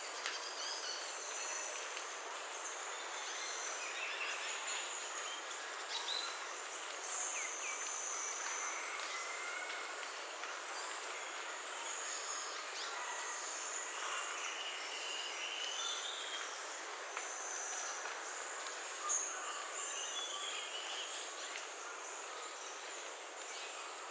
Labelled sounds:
Seychelles Paradise Flycatcher (Terpsiphone corvina)